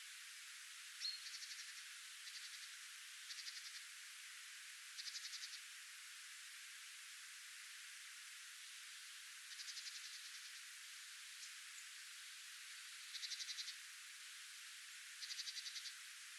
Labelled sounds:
Great Tit (Parus major)
- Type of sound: call
- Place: Augsburg, Siebentischwald, Siebenbrunner Quellflur, Germany
- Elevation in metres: 500
- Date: 2012-12-06
- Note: "scolding call" -- in mixed forest by an open source vegetation - sound was trapped ...habi: '7.que-sou.west'